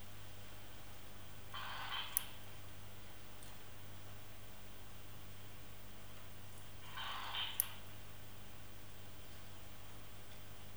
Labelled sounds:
Arnobia ocellata
- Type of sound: calling song